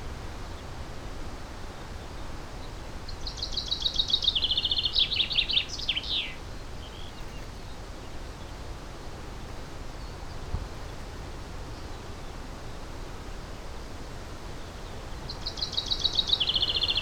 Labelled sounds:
Common Chaffinch (Fringilla coelebs)
- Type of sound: song